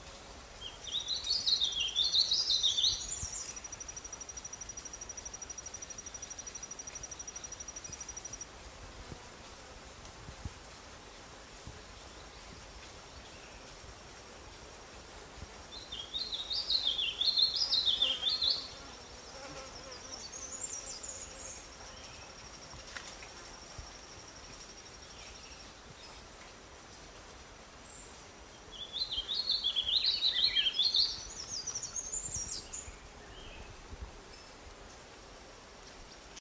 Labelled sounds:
Brown-capped Vireo (Vireo leucophrys)
- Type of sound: song